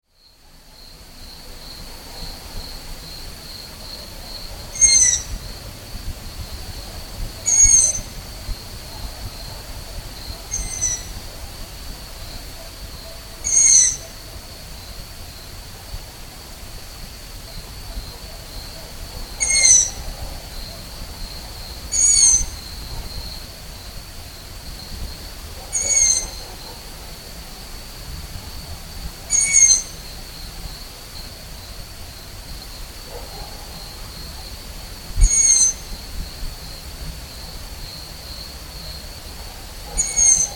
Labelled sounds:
Long-eared Owl (Asio otus)
- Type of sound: begging call
- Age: juvenile
- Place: Borovata gora, Strelcha, Pazardzhik Province, Bulgaria
- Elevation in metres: 480
- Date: 2015-05-23 21:31